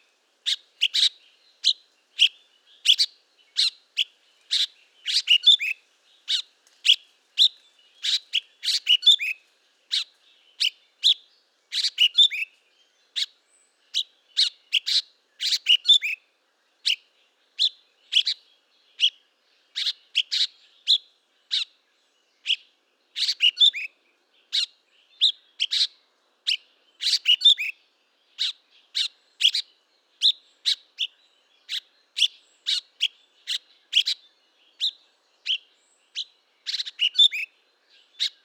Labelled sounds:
Chestnut Bulbul (Hemixos castanonotus)
- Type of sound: song